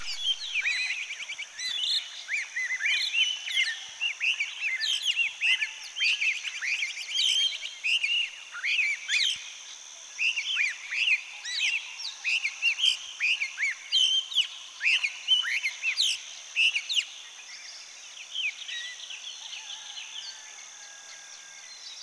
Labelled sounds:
Rufous-necked Laughingthrush (Pterorhinus ruficollis)
- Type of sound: song
- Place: Tea estate near Kaziranga National Park, India
- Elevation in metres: 80
- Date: 2017-03-10 06:30
- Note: At least 10 birds together, in secondary scrub at edge of Diring Tea Estate, 5 km east of Kahora